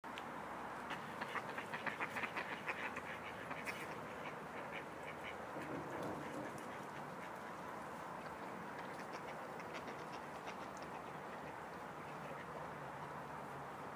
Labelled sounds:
Mallard (Anas platyrhynchos)
- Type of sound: call
- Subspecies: platyrhynchos
- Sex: male
- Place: Fiume Entella, Lavagna (GE), Italy
- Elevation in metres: 10
- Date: 2016-12-17 11:00